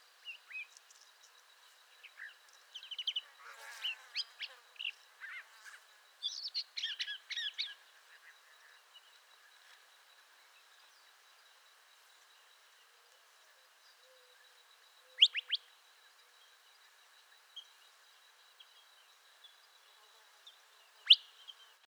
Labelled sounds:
Curve-billed Thrasher (Toxostoma curvirostre)